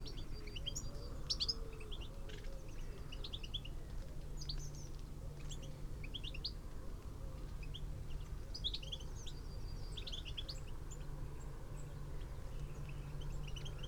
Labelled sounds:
European Goldfinch (Carduelis carduelis)
- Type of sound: call, flight call, song
- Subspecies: carduelis
- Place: Ryedale District, (near Helperthorpe), North Yorkshire, England, United Kingdom
- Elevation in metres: 80
- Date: 2019-07-30 06:15
- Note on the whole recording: Goldfinch song ... call ... not filtered ... SASS on tripod ... background noise